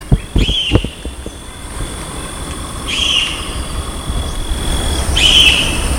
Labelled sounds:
Javan Cuckooshrike (Coracina javensis)
- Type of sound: call
- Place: Bedugul, Tabanan, Bali, Indonesia
- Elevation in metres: 1400
- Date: 2018-10-07 14:30
- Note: 2 birds seen in tropical forest in an open area, but one heard